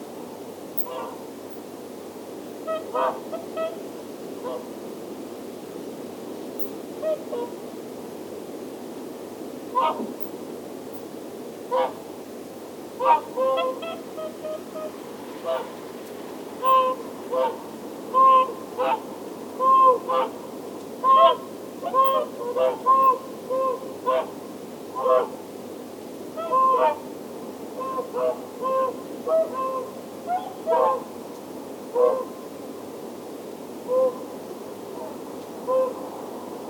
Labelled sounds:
Whooper Swan (Cygnus cygnus)
- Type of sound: nocturnal flight call
- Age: adult
- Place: Ireland, Cork, County Cork
- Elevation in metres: 160
- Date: 2020-10-10 11:00